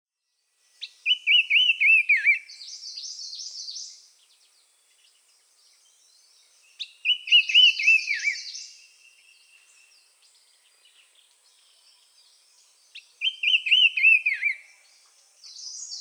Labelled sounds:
Rufous-backed Sibia (Leioptila annectens)
- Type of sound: song
- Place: Tambon Pong Nam Ron, Amphoe Fang, Chang Wat Chiang Mai, Thailand
- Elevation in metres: 1600
- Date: 2016-02-29 12:30